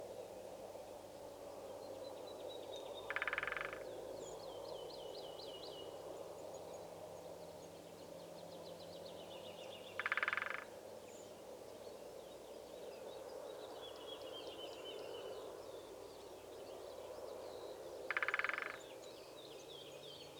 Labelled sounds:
Great Spotted Woodpecker (Dendrocopos major)
- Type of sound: 2 types of call, drumming
- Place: Lagarde-d'Apt, Vaucluse, Provence-Alpes-Côte d'Azur, France
- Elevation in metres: 1000
- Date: 2020-04-10 07:00